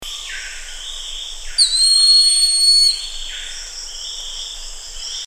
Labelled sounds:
Broad-winged Hawk (Buteo platypterus)
- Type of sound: call
- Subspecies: platypterus
- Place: Porto Velho, Rondônia, Brazil
- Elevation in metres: 110
- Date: 2015-11-09 09:30